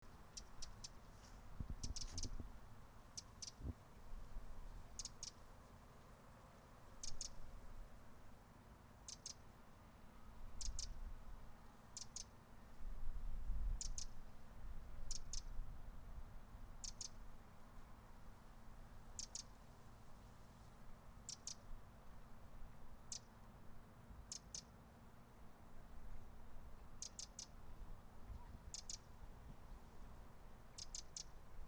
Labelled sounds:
Eurasian Wren (Troglodytes troglodytes)
- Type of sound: call
- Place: Strängnäs, Strängnäs Municipality, Södermanlands län, Sweden
- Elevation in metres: 0
- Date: 2020-11-13 13:30